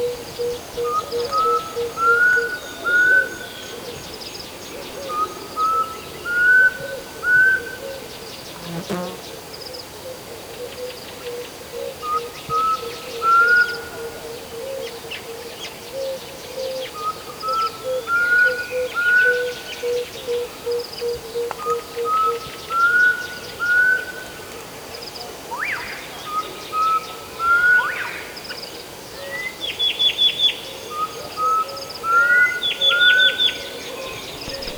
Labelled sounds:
Black Cuckoo (Cuculus clamosus)
- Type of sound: song
- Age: adult
- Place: Gem West (near Imbo), Rangwe, Homa Bay County, Kenya
- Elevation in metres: 1300
- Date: 2023-05-31 07:30